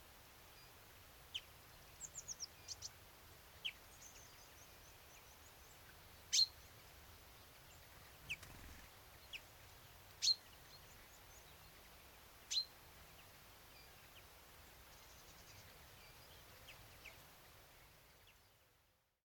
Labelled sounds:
Common Chaffinch (Fringilla coelebs)